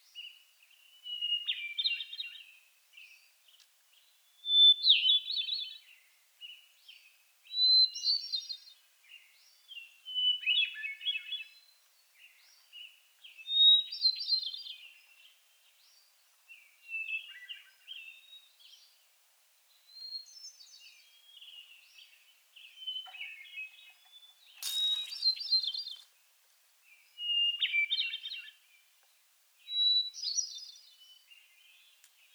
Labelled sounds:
Hermit Thrush (Catharus guttatus)